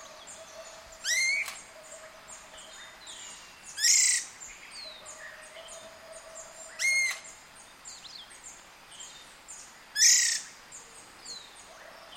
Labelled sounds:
Chestnut-bellied Thrush (Turdus fulviventris)
- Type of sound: song